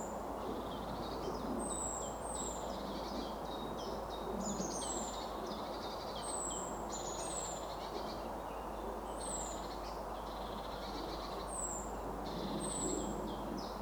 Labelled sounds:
Common Blackbird (Turdus merula)
- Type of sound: alarm to A. nisus